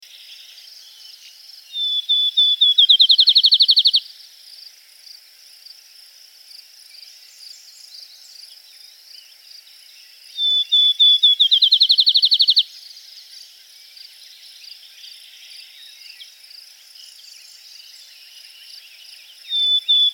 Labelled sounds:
Field Sparrow (Spizella pusilla)
- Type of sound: song
- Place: Grey Cloud Dunes SNA, Washington, Minnesota, United States
- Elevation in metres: 220
- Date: 2012-06-01 09:00
- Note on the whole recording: Natural 'bouncing ball' song from a bird perched atop a juniper tree in the middle of sandy prairie